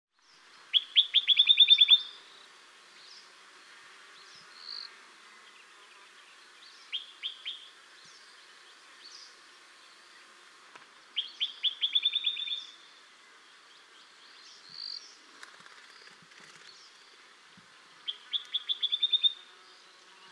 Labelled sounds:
African Yellow Warbler (Iduna natalensis)
- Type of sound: song
- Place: Area around Manyenjere forest, Nyika NP, Zambia
- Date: 2017-12-10 09:30